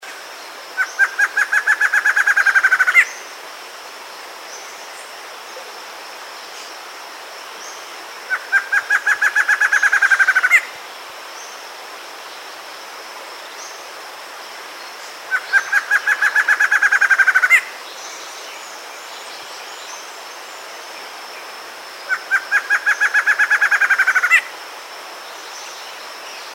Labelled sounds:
Lined Antshrike (Thamnophilus tenuepunctatus)
- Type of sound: song
- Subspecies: berlepschi
- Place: Shaime, Zamora-Chinchipe, Ecuador
- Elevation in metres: 900
- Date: 2002-06-17 09:00